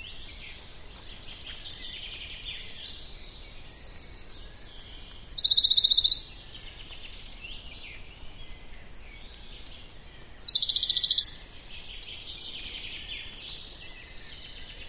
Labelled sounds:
Western Bonelli's Warbler (Phylloscopus bonelli)
- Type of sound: song